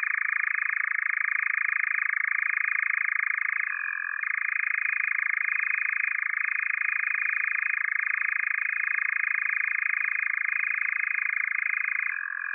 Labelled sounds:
European Nightjar (Caprimulgus europaeus)
- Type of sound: song